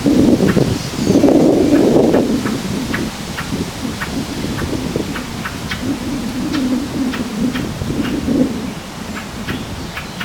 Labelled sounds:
Fieldfare (Turdus pilaris)
- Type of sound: alarm call